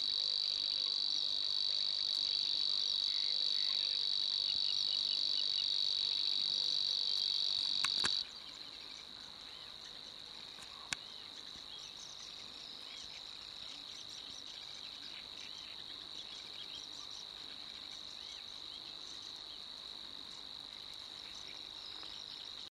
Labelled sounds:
Savi's Warbler (Locustella luscinioides)
- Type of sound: song